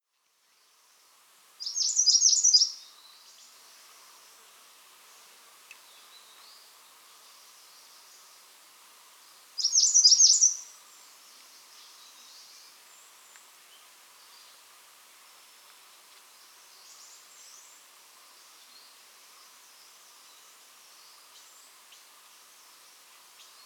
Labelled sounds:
Davison's Leaf Warbler (Phylloscopus intensior)
- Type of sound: song
- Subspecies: muleyitensis
- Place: Doi Pha Hom Pok National Park (Doi Lang East), Thailand
- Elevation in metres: 1800
- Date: 2019-02-19 08:13